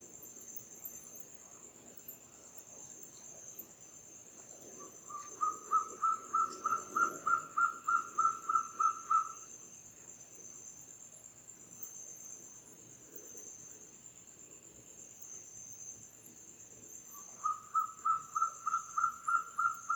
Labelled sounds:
Ferruginous Pygmy Owl (Glaucidium brasilianum)
- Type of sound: song
- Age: adult
- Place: Barrio la Narciza, Sincelejo, Sucre, Colombia
- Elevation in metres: 200
- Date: 2020-05-22 01:26
- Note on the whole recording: Vocalizando en un árbol de mango, ubicado en zona urbana/Vocalizing in a mango tree, located in an urban area